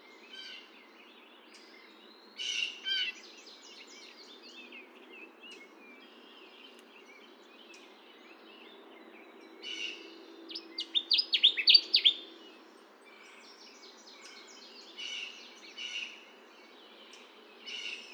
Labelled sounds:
Connecticut Warbler (Oporornis agilis)
- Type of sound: song